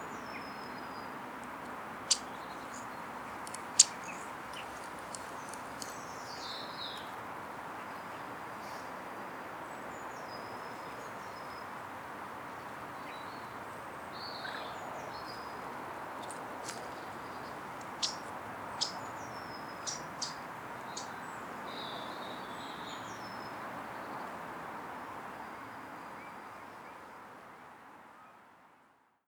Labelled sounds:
Cetti's Warbler (Cettia cetti)
- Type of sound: call